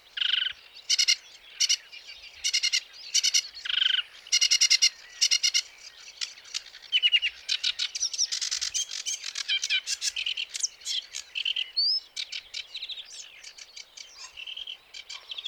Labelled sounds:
Sedge Warbler (Acrocephalus schoenobaenus)
- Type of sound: song